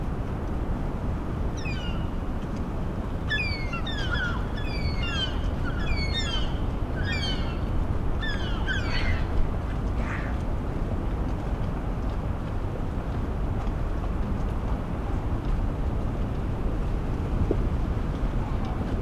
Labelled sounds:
European Herring Gull (Larus argentatus)
- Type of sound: call, flight call
- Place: Seahouses, Northumberland, England, United Kingdom
- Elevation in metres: 0
- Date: 2018-11-07 07:45